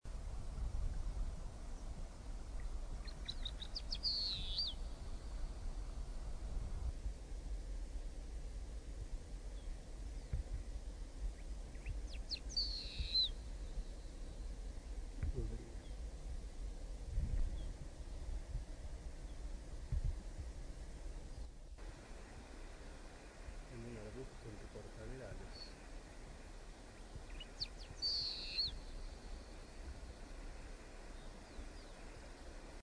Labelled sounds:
Long-tailed Meadowlark (Leistes loyca)
- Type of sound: song
- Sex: female, male
- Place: La Poma, Salta, Argentina
- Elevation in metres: 3000
- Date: 2005-02-05 10:30
- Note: Songs of one bird of unknown sex. Perched in a ruined adobe wall near Cortaderia grassland. A second silent individual was in the same site. A local vernacular name for this bird is "lorancho" or "loracho". It is said to reach an altitude of 3800 m in the Nevado de Chañi